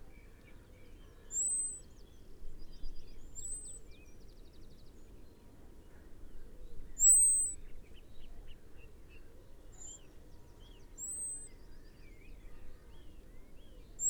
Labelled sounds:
Common Blackbird (Turdus merula)